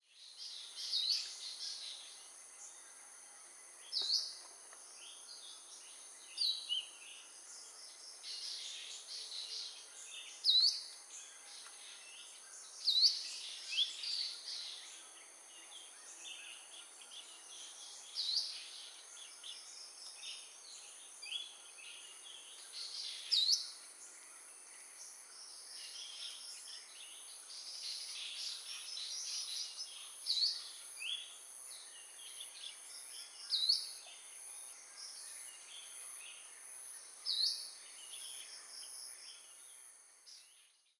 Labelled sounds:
Red-throated Sunbird (Anthreptes rhodolaemus)
- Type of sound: call, subsong
- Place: Taman Botani Shah Alam, Selangor, Malaysia
- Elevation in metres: 50
- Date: 2022-12-28 08:30